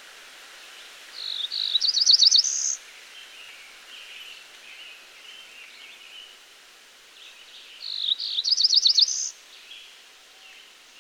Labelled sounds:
Cerulean Warbler (Setophaga cerulea)
- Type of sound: song